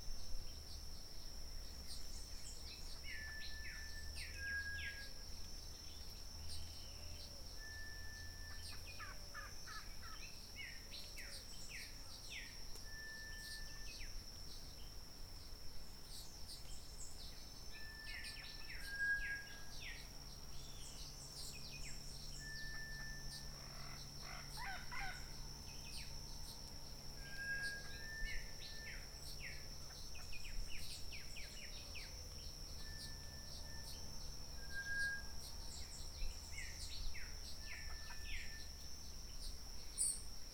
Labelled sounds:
Cinereous Tinamou (Crypturellus cinereus)
- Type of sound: song